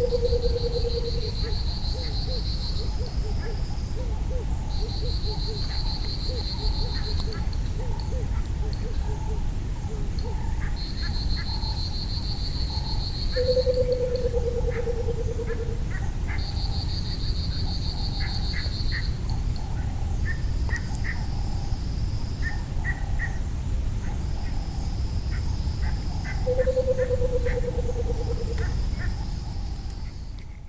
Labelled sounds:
White-browed Coucal (Centropus superciliosus)
- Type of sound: song